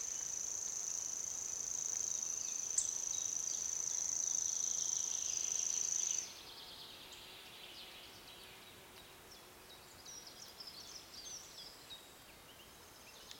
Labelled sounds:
Common Grasshopper Warbler (Locustella naevia)
- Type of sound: song